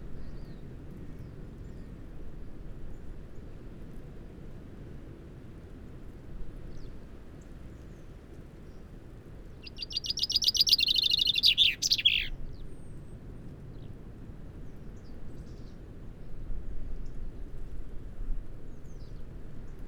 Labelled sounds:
Common Chaffinch (Fringilla coelebs)